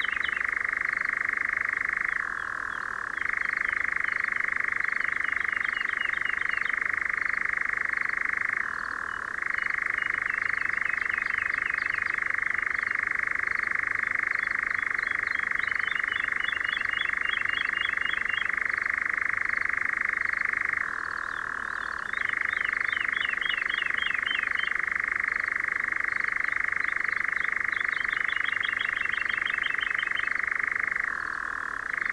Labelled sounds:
European Nightjar (Caprimulgus europaeus)
- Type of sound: song